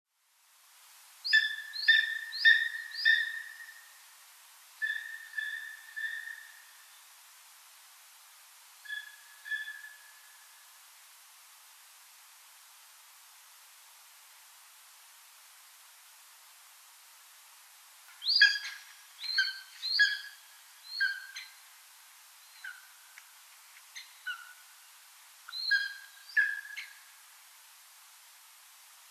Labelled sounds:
Lesser Spotted Eagle (Clanga pomarina)
- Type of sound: call
- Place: Madonas novads, Vidzeme, Latvia
- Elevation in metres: 100
- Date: 2017-04-18 15:52
- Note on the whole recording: Near nest Recorded from webcam Lesser spotted eagle (Mazais erglis) 2 Madonas novads, Vidzeme, Latvia